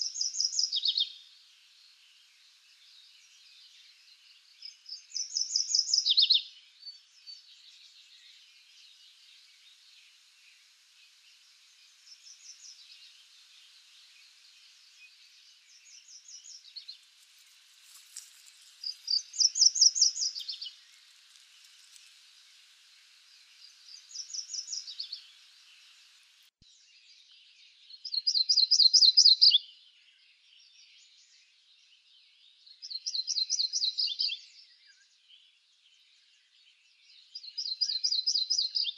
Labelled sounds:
MacGillivray's Warbler (Geothlypis tolmiei)
- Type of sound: song